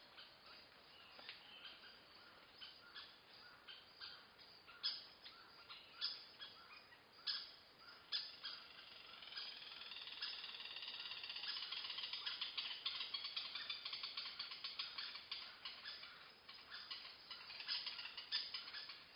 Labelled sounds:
Streaked Flycatcher (Myiodynastes maculatus)
- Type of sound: song